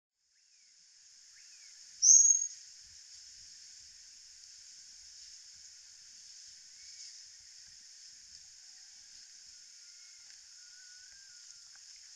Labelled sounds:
Yellowish Flycatcher (Empidonax flavescens)
- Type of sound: call
- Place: Morazan, El Salvador
- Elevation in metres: 1400
- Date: 2014-01-15 10:00
- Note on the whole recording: Recorded at Cerro Cacahuatique Natural Protected Area, Morazán. Amplified recording